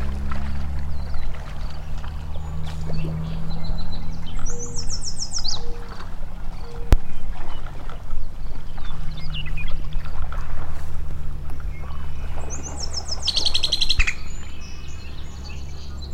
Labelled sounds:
Great-tailed Grackle (Quiscalus mexicanus)
- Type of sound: song